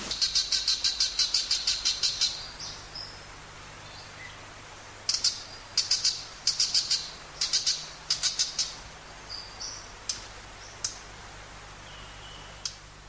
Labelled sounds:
Olive Sunbird (Cyanomitra olivacea)
- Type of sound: call
- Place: Ndundulu, Udzungwa Mts, Iringa Region, Tanzania
- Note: Two types of call heard both rather fast. Also the 'tik - tik* call